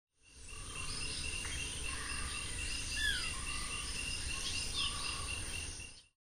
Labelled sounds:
Buff-spotted Woodpecker (Pardipicus nivosus)
- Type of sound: call
- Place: Atewa Range, Sagyimase, Ghana
- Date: 2022-03-11 09:30